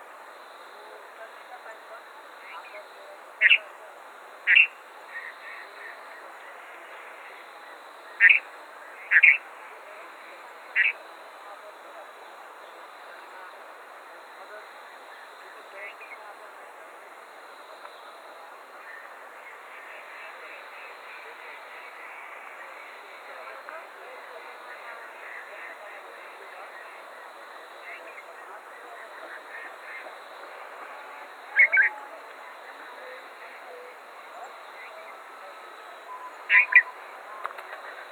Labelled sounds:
Red-vented Bulbul (Pycnonotus cafer)